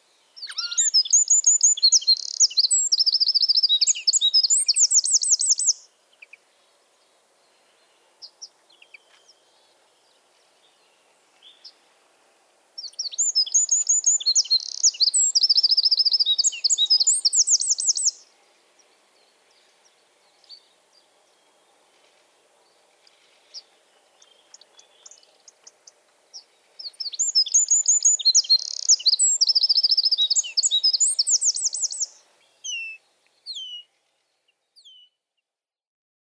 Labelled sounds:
Eurasian Wren (Troglodytes troglodytes)
- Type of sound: song